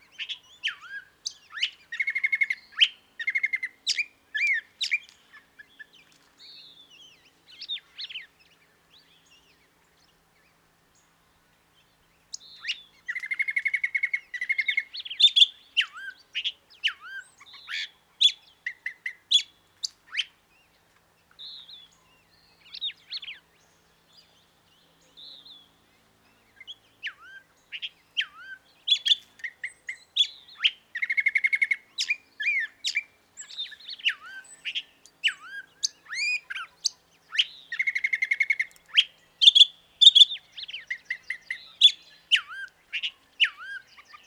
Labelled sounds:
Ocellated Thrasher (Toxostoma ocellatum)
- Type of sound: song